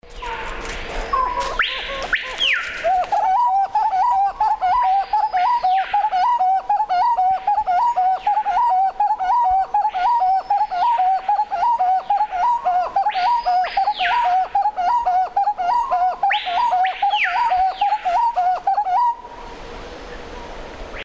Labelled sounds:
Marbled Wood Quail (Odontophorus gujanensis)
- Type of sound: song
- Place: Parauapebas, Para, Brazil
- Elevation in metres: 650
- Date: 2011-09-11 09:00